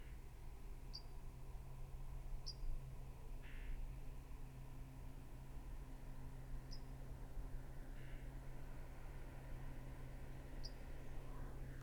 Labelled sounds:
Corn Bunting (Emberiza calandra)
- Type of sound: call
- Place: Ryedale District (near West Heslerton), North Yorkshire, England, United Kingdom
- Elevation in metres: 160
- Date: 2020-08-07 07:23